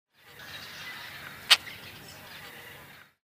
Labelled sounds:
Tricolored Blackbird (Agelaius tricolor)
- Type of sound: flight call
- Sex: female
- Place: Jacumba Hot Springs, pond and marsh, San Diego County, California, United States
- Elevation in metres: 850
- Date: 2015-04-19 10:27
- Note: by colony